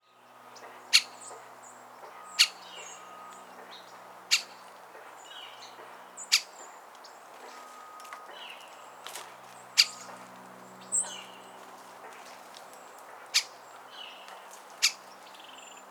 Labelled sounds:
California Thrasher (Toxostoma redivivum)
- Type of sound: call
- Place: Riverside Park, Ukiah, Mendocino County, California, United States
- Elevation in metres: 180
- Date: 2023-11-13 11:20